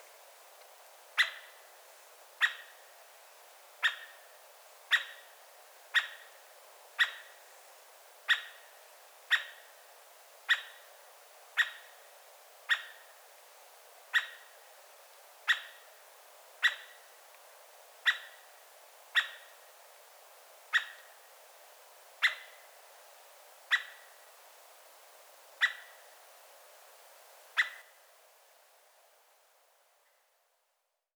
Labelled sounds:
Eurasian Three-toed Woodpecker (Picoides tridactylus)
- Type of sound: call
- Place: Giswil, Obwalden, Obwalden, Switzerland
- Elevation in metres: 1500
- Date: 2022-11-08 16:00